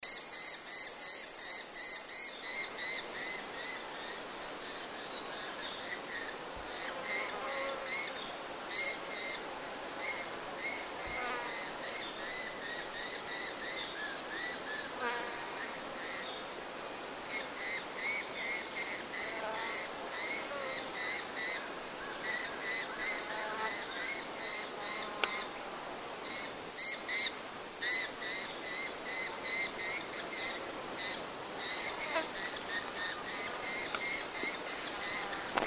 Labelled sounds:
Meek's Lorikeet (Vini meeki)
- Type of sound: alarm call
- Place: Chupukama Ridge Guadalcanal 1470m, Solomon Islands
- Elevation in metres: 1320
- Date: 2015-09-14 10:53